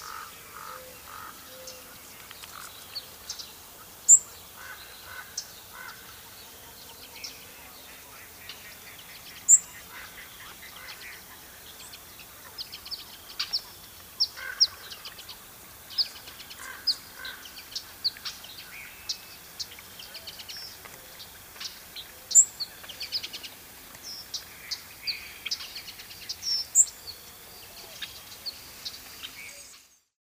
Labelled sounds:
White-crowned Sparrow (Zonotrichia leucophrys)
- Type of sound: call